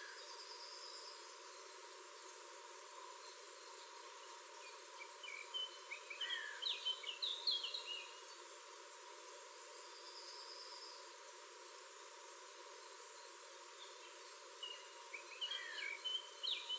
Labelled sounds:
Eurasian Blackcap (Sylvia atricapilla)
- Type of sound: song